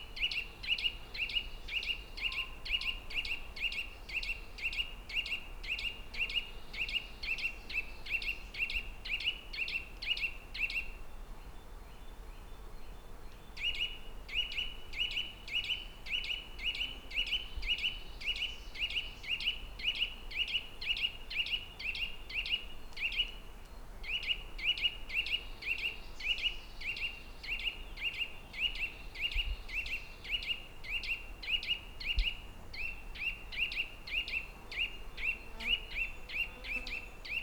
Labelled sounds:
Eurasian Nuthatch (Sitta europaea)
- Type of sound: call